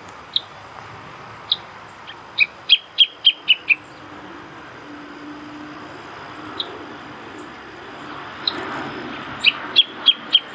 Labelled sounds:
Greater Thornbird (Phacellodomus ruber)